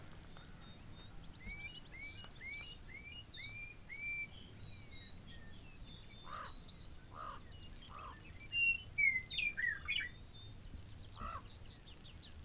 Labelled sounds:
Western Meadowlark (Sturnella neglecta)
- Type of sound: song
- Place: Kevin Rim, Toole County, Montana, United States
- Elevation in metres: 1200
- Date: 2015-05-09 08:29